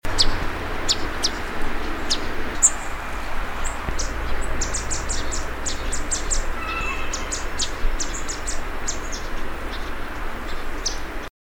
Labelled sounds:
American Yellow Warbler (Setophaga aestiva)
- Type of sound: flight call
- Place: Swan Lake, Victoria, Vancouver Island, BC, Canada
- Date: 2012-08-29 07:19
- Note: Intervals shortened. Recorded on a Marantz PMD661 recorder using a Sennheiser ME66 microphone